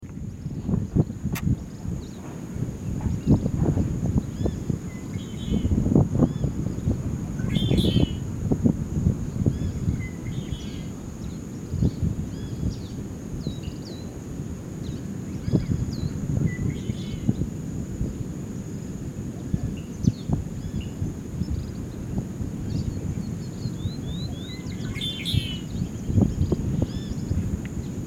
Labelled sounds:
Red-winged Blackbird (Agelaius phoeniceus)
- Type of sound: call
- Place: La Paz, El Salvador
- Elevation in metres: 10
- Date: 2014-06-17 11:30